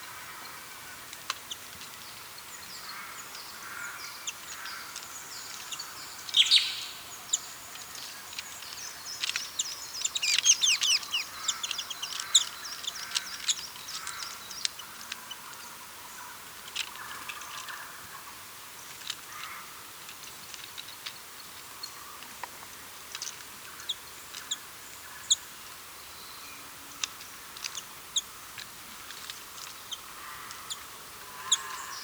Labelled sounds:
Strong-billed Honeyeater (Melithreptus validirostris)
- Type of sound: call